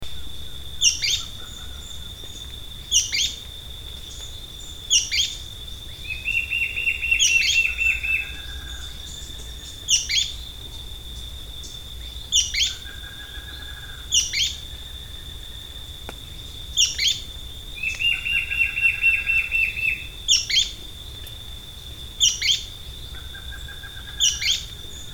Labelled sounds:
Sooty-fronted Spinetail (Synallaxis frontalis)
- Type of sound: song
- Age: adult
- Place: Lençóis, Chapada Diamantina, Bahia, Brazil
- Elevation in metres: 440
- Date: 2020-07-25 07:30